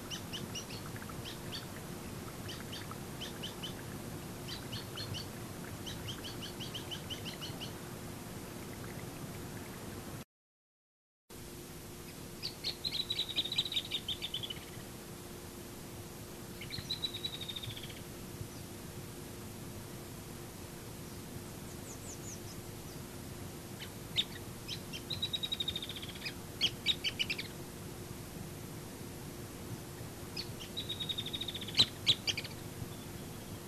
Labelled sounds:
Creamy-crested Spinetail (Cranioleuca albicapilla)